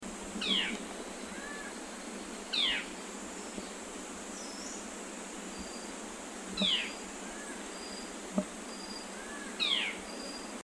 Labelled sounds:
Moustached Wren (Pheugopedius genibarbis)
- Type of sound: call
- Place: Passo de Camaragibe, Alagoas, Brazil
- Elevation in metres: 10
- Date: 2011-06-08 10:00